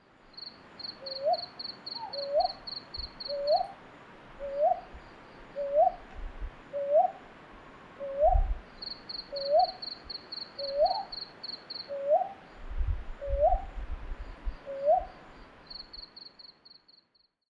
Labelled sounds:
Brown Hawk-Owl (Ninox scutulata)
- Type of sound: song
- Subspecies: burmanica
- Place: Nam Pien Yorla Pa, Phou Khao Khouay NP, Vientiane Prefecture, Laos
- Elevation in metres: 460
- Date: 2024-02-18 06:00
- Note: Same as XC876440